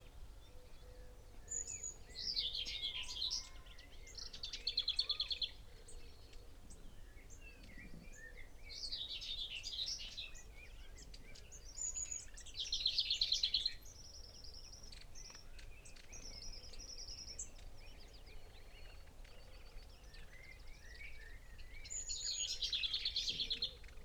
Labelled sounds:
Long-tailed Tit (Aegithalos caudatus)
- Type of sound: call, flight call
- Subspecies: rosaceus
- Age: adult, juvenile
- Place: Ryedale District (near Helperthorpe), North Yorkshire, England, United Kingdom
- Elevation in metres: 80
- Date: 2023-05-14 05:46
- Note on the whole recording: Long-tailed tit call ... not edited ... background noise